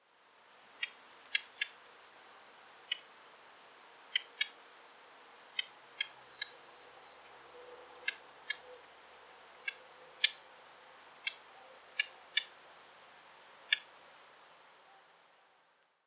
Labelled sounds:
Thick-billed Warbler (Arundinax aedon)
- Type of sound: call
- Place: Phou Phanang (Tun Wealth), Vientiane Prefecture, Laos
- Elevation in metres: 180
- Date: 2020-12-04 09:00